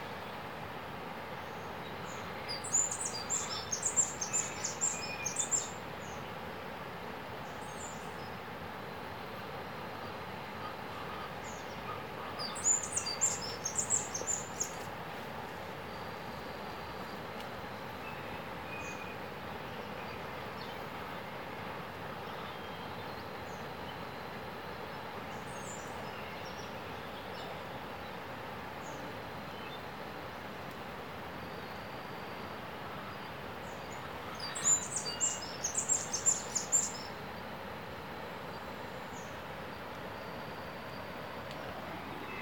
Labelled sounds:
Andean Emerald (Uranomitra franciae)
- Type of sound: song
- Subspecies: franciae
- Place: Reserva La Romera, Sabaneta, Antioquia, Colombia
- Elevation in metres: 1900
- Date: 2018-06-01 08:10